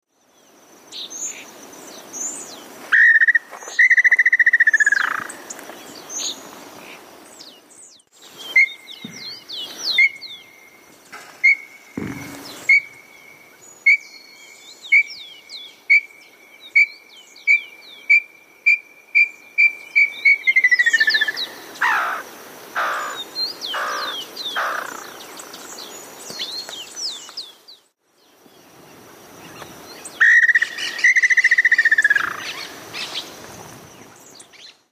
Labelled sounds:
Small-billed Tinamou (Crypturellus parvirostris)
- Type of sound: call, song
- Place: Boa Nova, Boa Nova, Bahia, Brazil
- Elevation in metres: 800
- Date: 2015-01-25 17:30